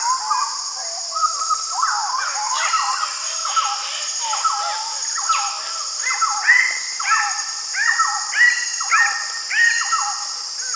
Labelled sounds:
Red Bird-of-paradise (Paradisaea rubra)
- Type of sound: song